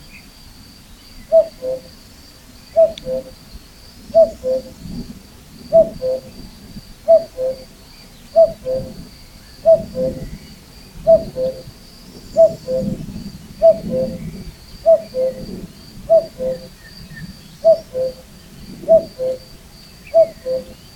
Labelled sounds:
Common Cuckoo (Cuculus canorus)
- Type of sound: song